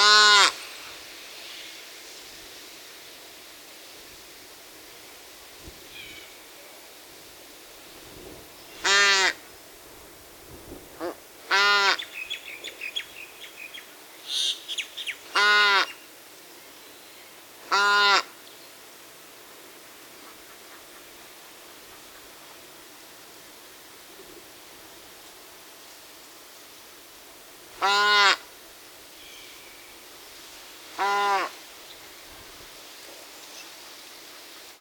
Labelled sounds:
Australian White Ibis (Threskiornis molucca)
- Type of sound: call